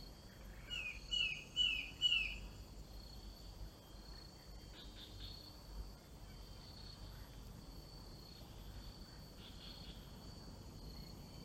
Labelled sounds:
Checker-throated Woodpecker (Chrysophlegma mentale)